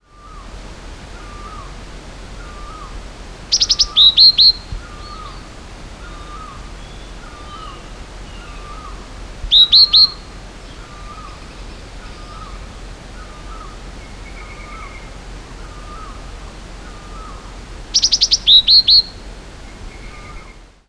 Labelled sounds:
Yellow-cheeked Tit (Machlolophus spilonotus)
- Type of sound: call
- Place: KM 34.5 Trail, Doi Inthanon National Park, Thailand
- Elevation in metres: 1600
- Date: 1991-03-23